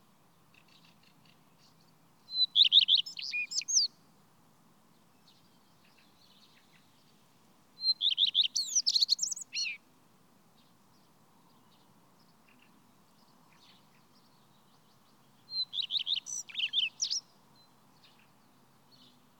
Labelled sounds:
Common Redstart (Phoenicurus phoenicurus)
- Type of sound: song